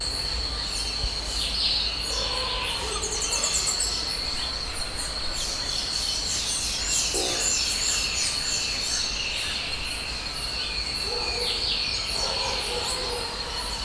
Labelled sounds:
Eared Dove (Zenaida auriculata)
- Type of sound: call
- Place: Hotel Tinamú Birding Nature Reserve, Colombia
- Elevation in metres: 1248
- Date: 2015-01-26 06:47
- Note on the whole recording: Recorded 5 meters from the bird, perched over a fern in a Open area close to a bird feeder, area surrounded by buildings and grass